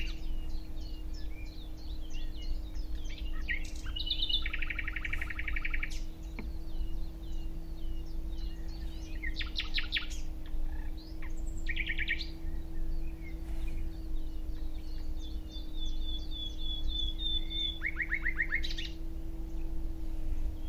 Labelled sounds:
Common Nightingale (Luscinia megarhynchos)
- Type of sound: song